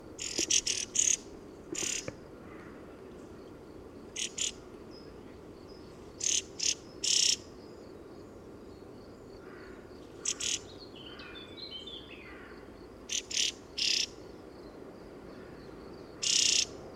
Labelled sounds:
Mistle Thrush (Turdus viscivorus)
- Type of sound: call
- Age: juvenile
- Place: Vallée du Lude (near Carolles), Manche, Normandie, France
- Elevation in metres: 40
- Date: 2021-06-15 16:00